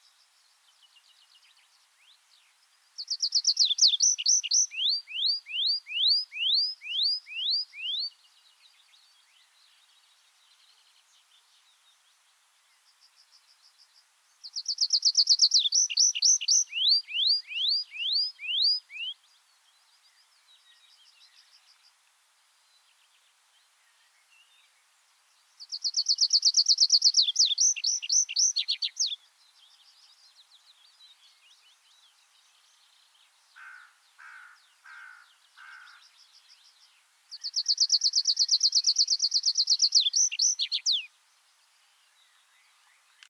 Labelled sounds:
Tree Pipit (Anthus trivialis)
- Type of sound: song